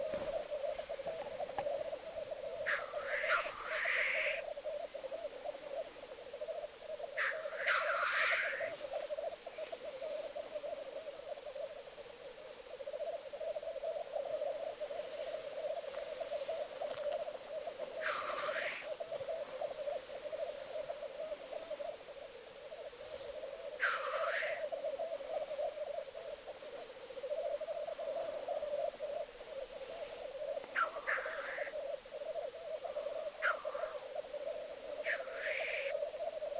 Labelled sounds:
Black Grouse (Lyrurus tetrix)
- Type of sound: lekking
- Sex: male
- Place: Tiveden Lekking Ground, Sweden
- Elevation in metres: 130
- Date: 2019-04-22 04:00
- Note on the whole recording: Recorded with my ZOOM H5 Handy recorder. High pass filter applied with Audacity Recorded from the hide, they start at 4 o´clock and we can only see the white tail as grey spots moving on the bog / swamp. 5 thirty and you can start take pictures